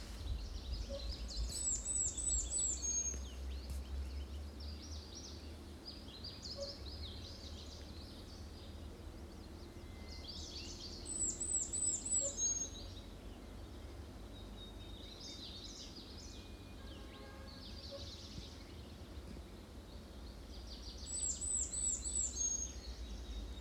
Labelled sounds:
Slaty Bunting (Emberiza siemsseni)
- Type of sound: song
- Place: Lama Monastery, nr Wolong, Sichuan, China
- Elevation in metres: 2200
- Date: 2022-06-17 8:25